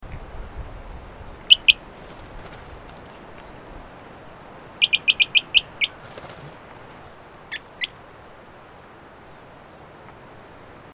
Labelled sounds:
Great Shrike-Tyrant (Agriornis lividus)
- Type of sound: alarm call
- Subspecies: lividus
- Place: Chile Zapallar, Petorca Province, Valparaíso, Chile
- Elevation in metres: 30
- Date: 2012-12-02 17:00